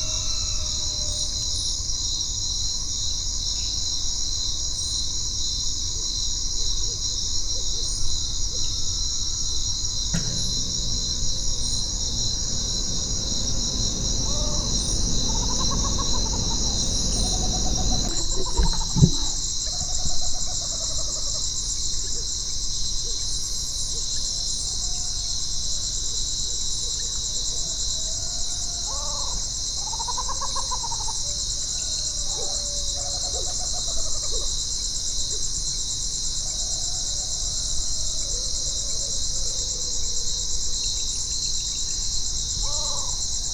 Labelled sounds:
Pacific Screech Owl (Megascops cooperi)
- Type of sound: song